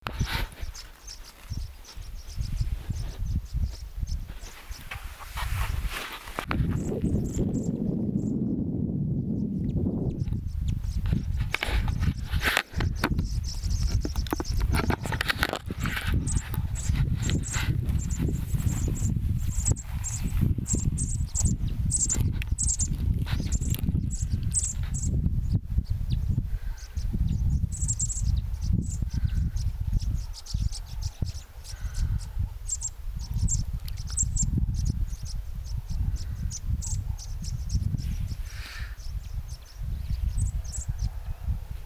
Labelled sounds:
Cape Penduline Tit (Anthoscopus minutus)
- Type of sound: call
- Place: Veld at Florisbad, Soutpan, Free State, South Africa
- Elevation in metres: 1300
- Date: 2018-05-29 08:00
- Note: small family group giving contact calls